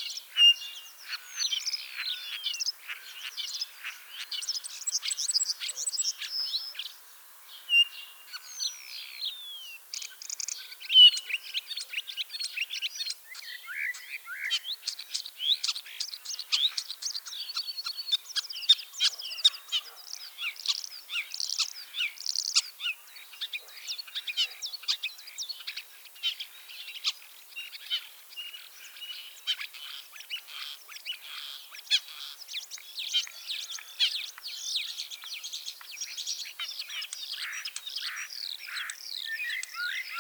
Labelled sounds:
Common Starling (Sturnus vulgaris)